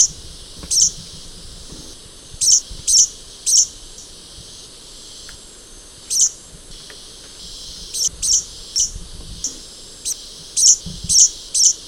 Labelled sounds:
Long-billed Hermit (Phaethornis longirostris)
- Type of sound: song